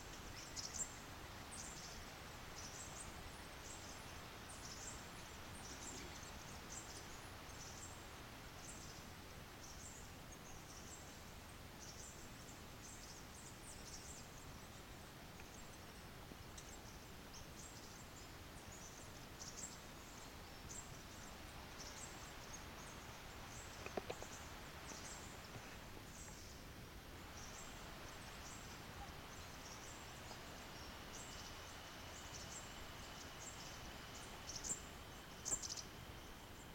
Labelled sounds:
Lesser Violetear (Colibri cyanotus)
- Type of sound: song